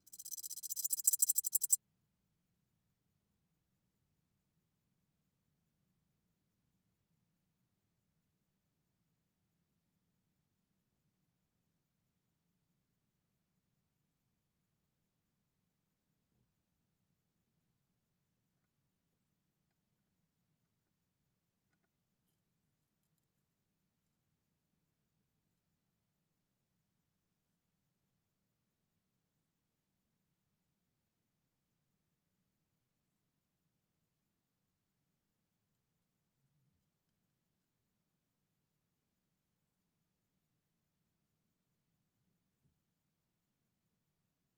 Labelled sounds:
Pholidoptera littoralis
- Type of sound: calling song